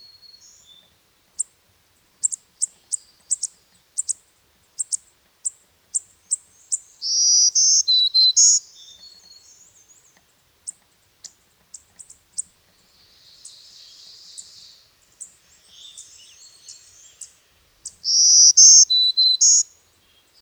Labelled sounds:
Black-throated Green Warbler (Setophaga virens)